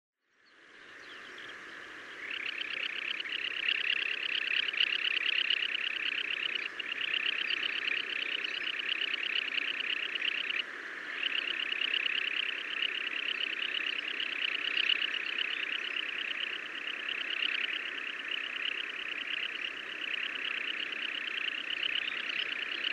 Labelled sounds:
Semipalmated Sandpiper (Calidris pusilla)
- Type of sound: song
- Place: Road Nome to Safety Sound, Nome, Alaska, United States
- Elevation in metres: 10
- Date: 2016-05-30 16:30